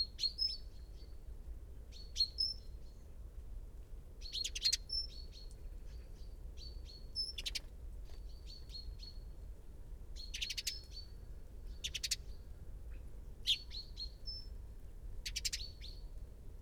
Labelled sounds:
Eurasian Tree Sparrow (Passer montanus)
- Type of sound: call